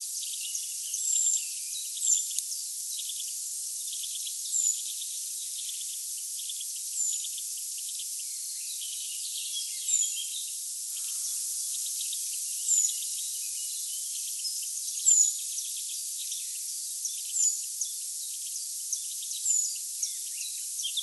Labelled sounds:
Eurasian Treecreeper (Certhia familiaris)
- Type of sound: call
- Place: Siebentischwald, Augsburg, Bavarian Swabia, Bavaria, Germany
- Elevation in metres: 500
- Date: 2014-06-06 12:30